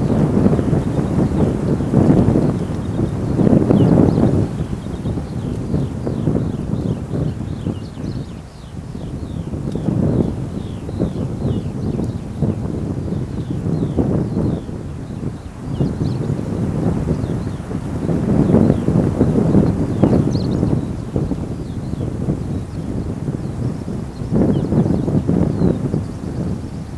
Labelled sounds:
Eurasian Skylark (Alauda arvensis)
- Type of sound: song